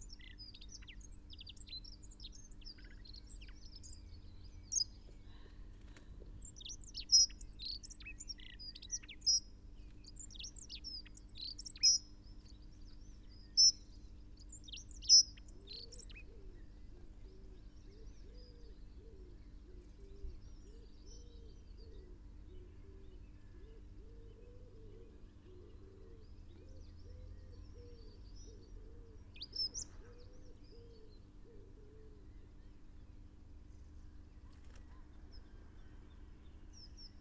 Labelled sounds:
Dunnock (Prunella modularis)